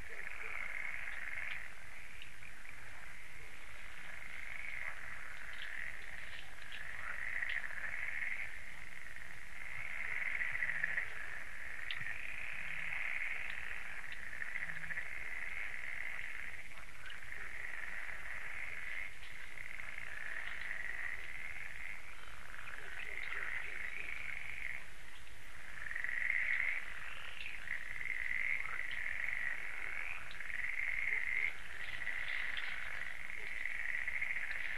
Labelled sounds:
Eurasian Bittern (Botaurus stellaris)
- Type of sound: song